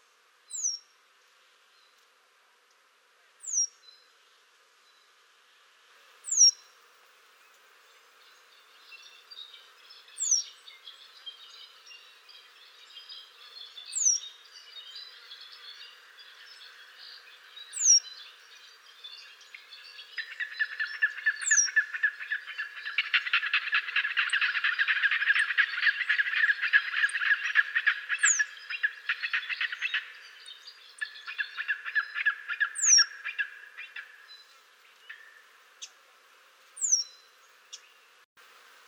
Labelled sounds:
Fan-tailed Warbler (Basileuterus lachrymosus)
- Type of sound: call
- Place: Arroyo La Aduana, Álamos, Sonora, Mexico
- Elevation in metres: 600
- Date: 2016-03-25 09:09
- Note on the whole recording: interval shortened at 1:02; wintering bird (not breeding location); RPB; 2nd of two recordings